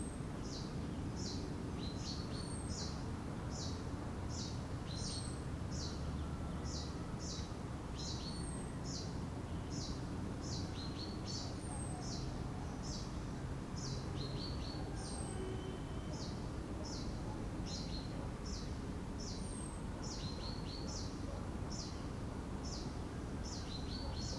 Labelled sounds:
Greenish Warbler (Phylloscopus trochiloides)
- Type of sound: call